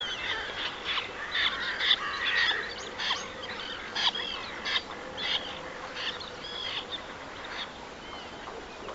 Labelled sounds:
Common Snipe (Gallinago gallinago)
- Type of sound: flight call
- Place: Alatyr, Russian Federation
- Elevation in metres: 130
- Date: 2012-08-05